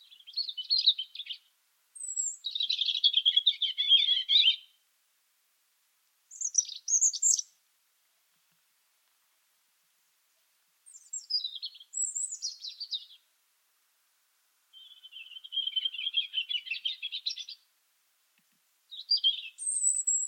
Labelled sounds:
European Robin (Erithacus rubecula)
- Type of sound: song